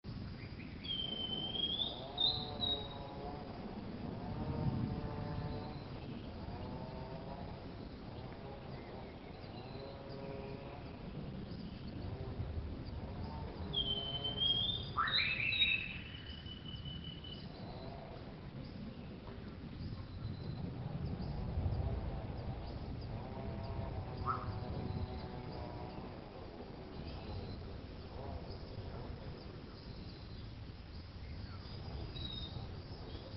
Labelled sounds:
Northern Schiffornis (Schiffornis veraepacis)
- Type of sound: song
- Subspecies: rosenbergi
- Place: Esmeraldas: Canandé Reserve, Ecuador
- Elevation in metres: 340
- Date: 2019-08-20 08:30